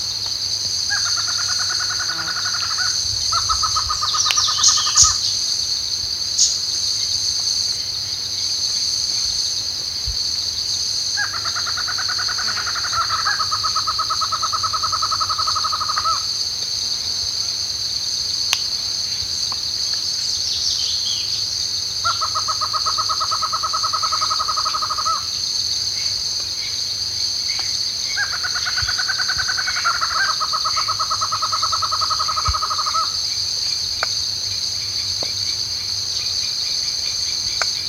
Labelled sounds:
Collared Antshrike (Thamnophilus bernardi)
- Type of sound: duet